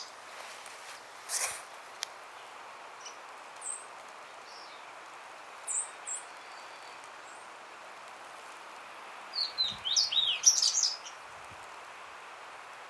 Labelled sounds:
Sooty Fox Sparrow (Passerella unalaschcensis)
- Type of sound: subsong